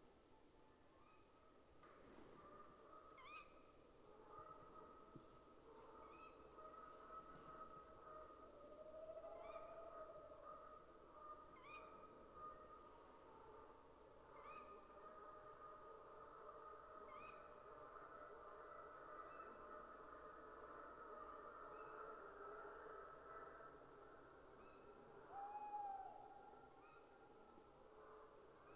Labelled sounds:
Tawny Owl (Strix aluco)